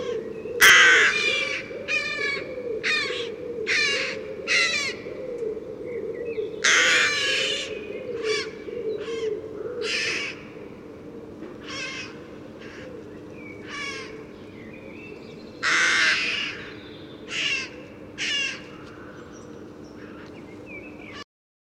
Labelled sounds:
Rook (Corvus frugilegus)